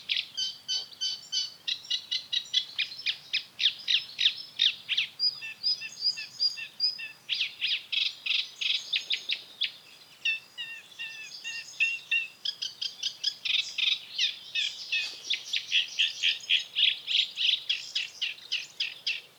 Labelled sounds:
Eurasian Reed Warbler (Acrocephalus scirpaceus)
- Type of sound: song